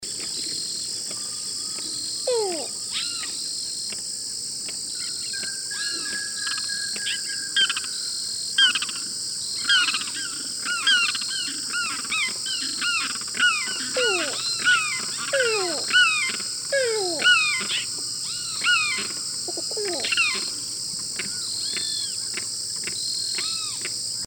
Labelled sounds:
Zigzag Heron (Zebrilus undulatus)
- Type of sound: call
- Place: Aquidauana, MS. Fazenda Aguapé, Brazil
- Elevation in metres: 130
- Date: 2004-07-15 07:13
- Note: In extensive marshland, with some open water, surrounded by low woodland